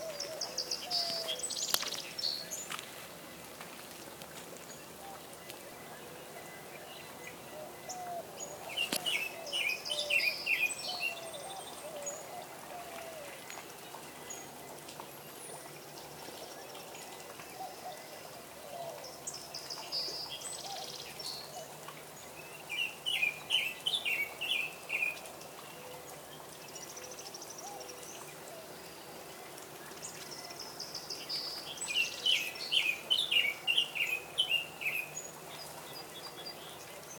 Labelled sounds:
Summer Tanager (Piranga rubra)
- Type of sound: song